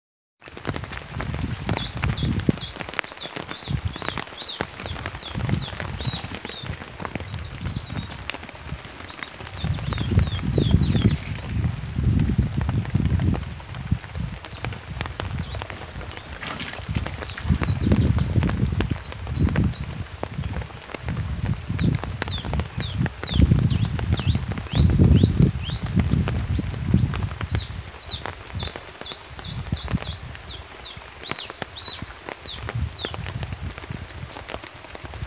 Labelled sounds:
White-rimmed Brushfinch (Atlapetes leucopis)
- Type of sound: song
- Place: Filo de Hambre - San Francisco, Putumayo, Colombia
- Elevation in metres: 1800
- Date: 2016-05-17 09:00